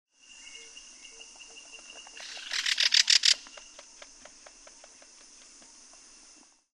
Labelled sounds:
Sabine's Puffback (Dryoscopus sabini)
- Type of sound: call
- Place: Atewa Range, Sagyimase, Ghana
- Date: 2022-03-11 13:30
- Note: Distress call